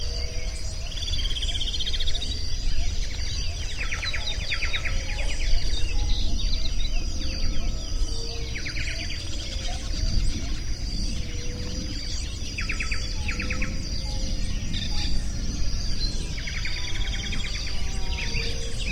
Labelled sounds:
Cinereous Becard (Pachyramphus rufus)
- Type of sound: call
- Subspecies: juruanus
- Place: Bacia 69, Santarem, PA, Brazil
- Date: 2011-01-10
- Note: pasture